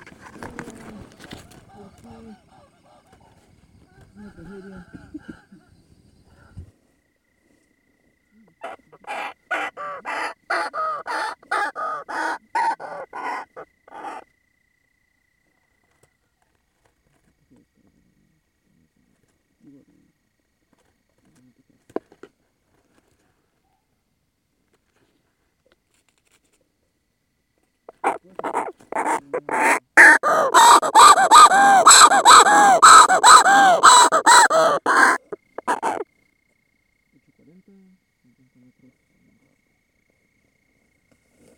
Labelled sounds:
Townsend's Shearwater (Puffinus auricularis)
- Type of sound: call